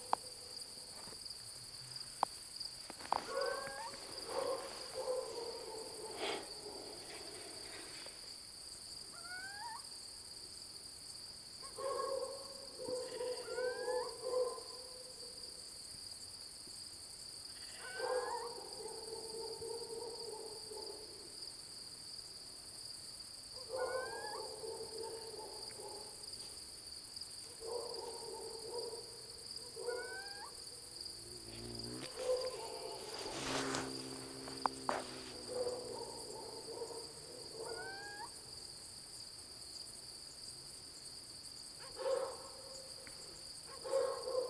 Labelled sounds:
House cricket (Acheta domesticus)
- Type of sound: calling song